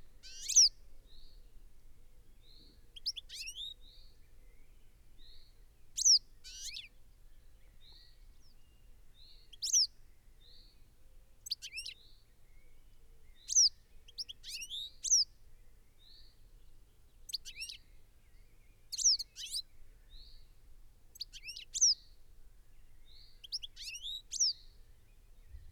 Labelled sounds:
Western Yellow Wagtail (Motacilla flava)
- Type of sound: call